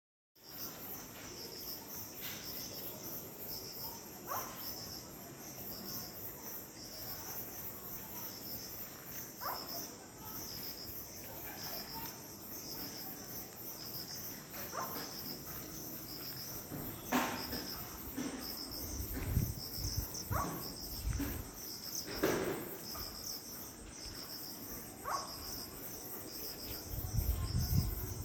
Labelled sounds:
Indian Scops Owl (Otus bakkamoena)
- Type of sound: call
- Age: adult
- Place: Arif's Place, Uposhahor, Houshing Estates, Rajshahi, Bangladesh
- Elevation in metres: 15
- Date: 2021-06-29 21:30